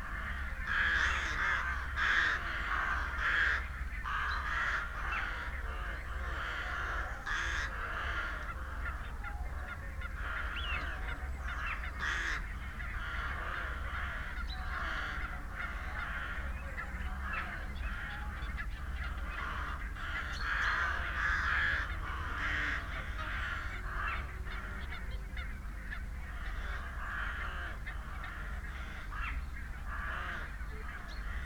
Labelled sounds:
Rook (Corvus frugilegus)